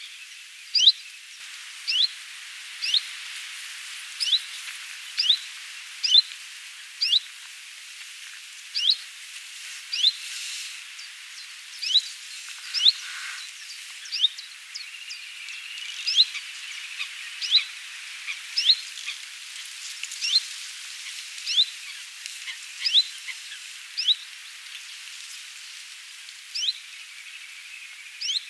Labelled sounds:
Common Chiffchaff (Phylloscopus collybita)
- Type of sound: call